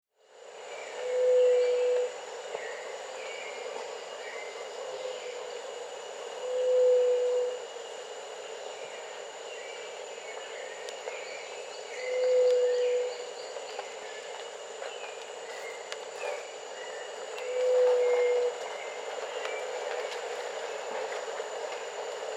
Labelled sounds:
Grey-chested Dove (Leptotila cassinii)
- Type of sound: song
- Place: Esquinas lodge, Piedras Blancas NP, Puntarenas, Costa Rica
- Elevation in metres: 100
- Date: 2010-03-19 16:00